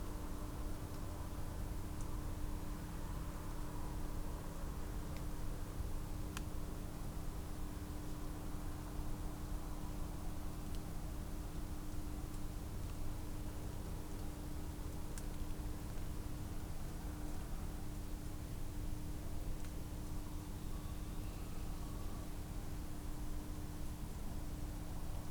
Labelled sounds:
Tawny Owl (Strix aluco)
- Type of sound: call